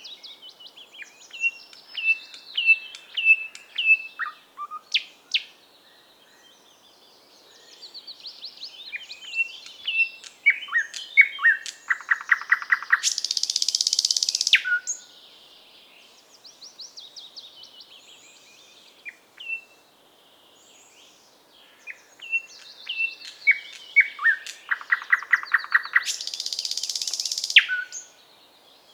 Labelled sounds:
Thrush Nightingale (Luscinia luscinia)
- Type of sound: song